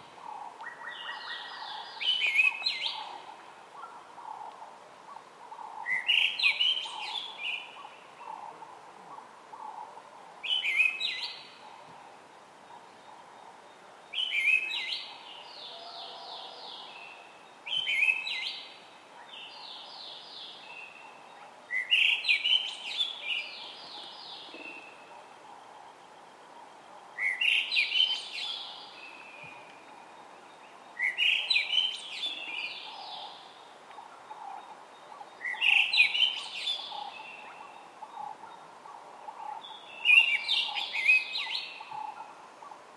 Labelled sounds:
Kurrichane Thrush (Turdus libonyana)
- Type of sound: song